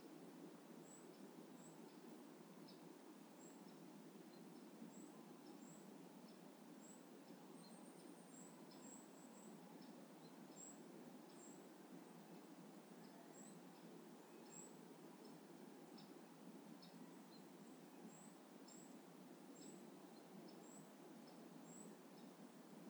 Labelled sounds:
Goldcrest (Regulus regulus)
- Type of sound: call